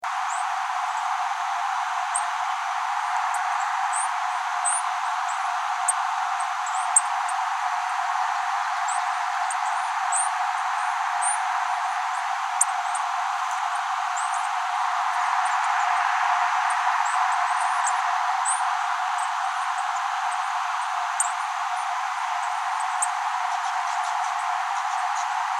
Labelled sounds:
Black-backed Bush Tanager (Urothraupis stolzmanni)
- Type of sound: call
- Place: Termas de Papallacta, Napo, Ecuador
- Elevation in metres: 3500
- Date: 2014-07-11 08:30